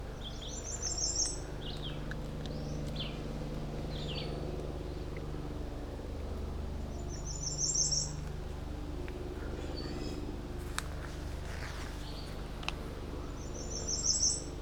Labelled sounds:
American Redstart (Setophaga ruticilla)
- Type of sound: song
- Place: Halifax (near Wyses Corner), Halifax Regional Municipality, Nova Scotia, Canada
- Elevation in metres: 20
- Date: 2015-06-15 11:00
- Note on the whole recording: Habitat: near a river, deciduous trees, stayed high in the trees. Two chunks of recording are patched together